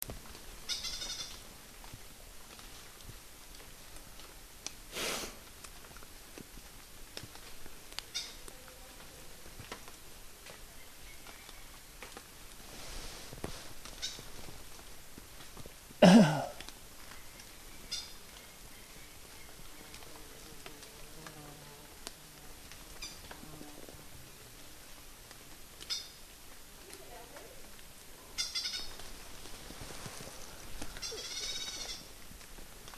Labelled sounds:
Grass-green Tanager (Chlorornis riefferii)
- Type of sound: call
- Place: Colombia Alto Cantagallos, San Vicente, Yariguies, Santander, 06°49’N, 73°22, Colombia
- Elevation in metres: 2400